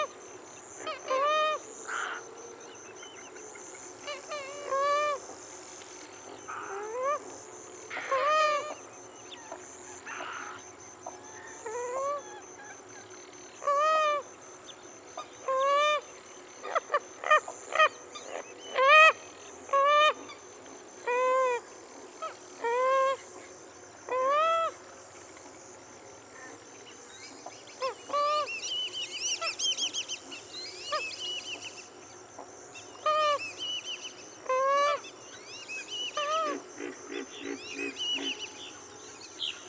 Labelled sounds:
Common Gallinule (Gallinula galeata)
- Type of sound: call